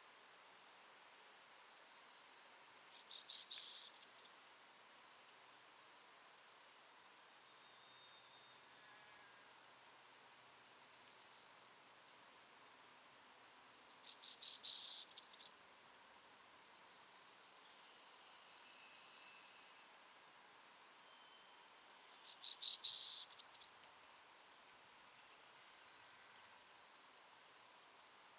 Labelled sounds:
Townsend's Warbler (Setophaga townsendi)
- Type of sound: song